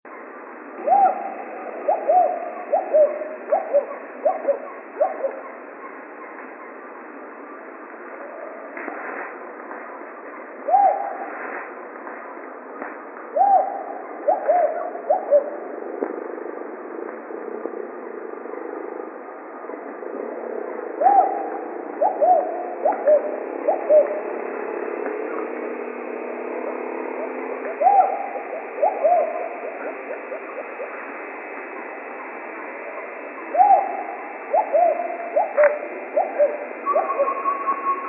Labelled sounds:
Great Cuckoo-Dove (Reinwardtoena reinwardti)
- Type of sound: song
- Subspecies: brevis
- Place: Biak, Papua Barat (West Papua), Indonesia
- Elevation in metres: 120
- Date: 2013-07-15 14:55
- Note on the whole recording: Although not seen, comparison with XC23911 and XC155816 confirms the identification